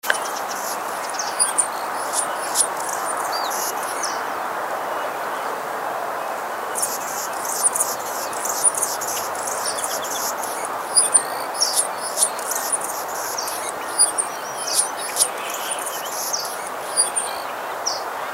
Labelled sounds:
Anna's Hummingbird (Calypte anna)
- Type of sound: song
- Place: Sunset Park, Las Vegas, Nevada, United States
- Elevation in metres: 300
- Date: 2009-03-06
- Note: Singing from low bushes at the edge of the park next to a dry scrub area